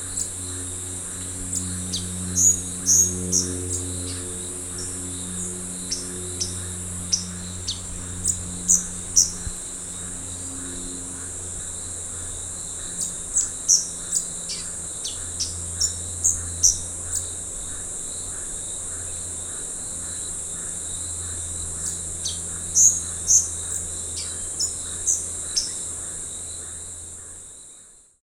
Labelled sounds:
Scaly-breasted Hummingbird (Phaeochroa cuvierii)
- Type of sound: song